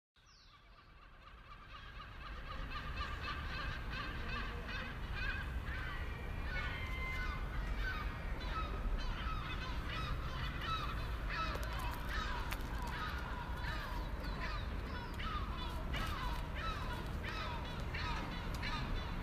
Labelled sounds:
Kelp Gull (Larus dominicanus)
- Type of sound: alarm call, duet
- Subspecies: dominicanus
- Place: Viña del Mar, Valparaiso, Región de Valparaíso, Chile
- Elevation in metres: 30
- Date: 2020-09-16 09:30